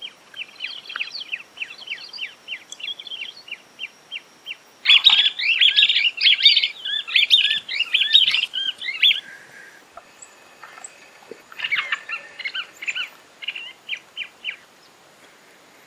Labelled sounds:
Chapada Flycatcher (Guyramemua affine)
- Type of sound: song
- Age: adult
- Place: Alto Paraíso de Goiás, Alto Paraíso de Goiás, Goiás, Brazil
- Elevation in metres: 1200
- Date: 2021-06-22 7:13